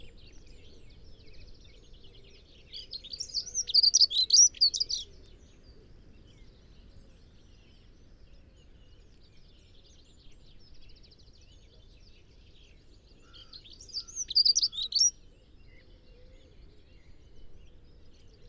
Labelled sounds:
Dunnock (Prunella modularis)
- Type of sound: song
- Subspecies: modularis
- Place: Ryedale District, (near Helperthorpe) North Yorkshire, England, United Kingdom
- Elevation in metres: 80
- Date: 2020-03-08 05:25